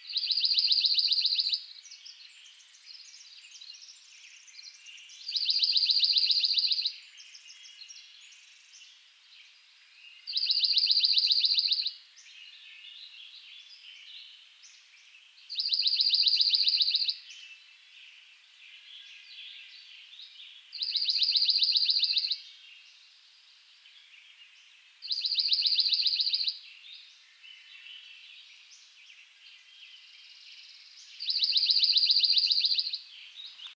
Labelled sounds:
Dark-eyed Junco (Junco hyemalis)
- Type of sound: song